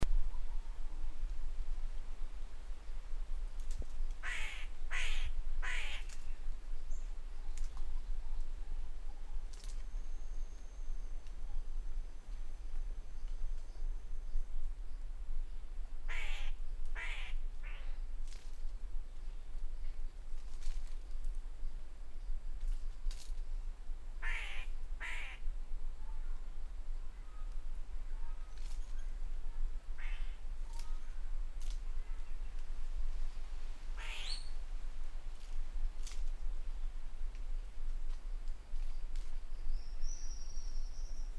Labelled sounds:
Solitary Cacique (Cacicus solitarius)
- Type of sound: call
- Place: Barba Azul Nature Reserve, Bolivia
- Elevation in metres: 180
- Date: 2011-03-28
- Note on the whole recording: two individuals foraging in dead leaves in a forest island